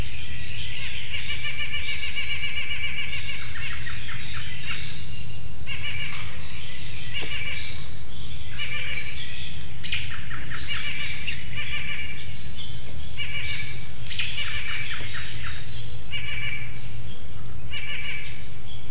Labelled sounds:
White-breasted Nuthatch (Sitta carolinensis)
- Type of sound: call
- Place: Hendrix Habitat - Fairview, Williamson County, Tennessee, United States
- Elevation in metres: 260
- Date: 2020-06-25 06:00